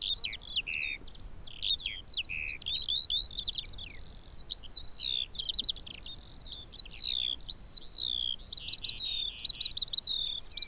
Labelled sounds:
Eurasian Skylark (Alauda arvensis)
- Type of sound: song